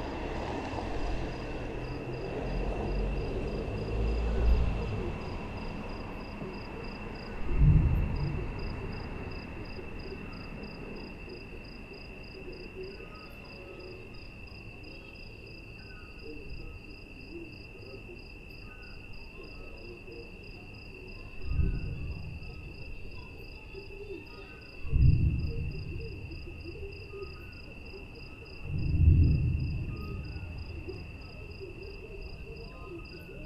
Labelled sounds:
Eurasian Scops Owl (Otus scops)
- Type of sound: song